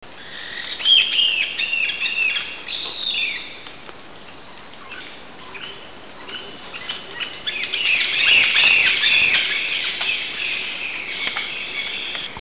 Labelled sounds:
White-bellied Parrot (Pionites leucogaster)
- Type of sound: call
- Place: Sudadero, N of Puerto Maldonado (Madre de Dios), Peru
- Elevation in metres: 250
- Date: 2008-07-21 08:00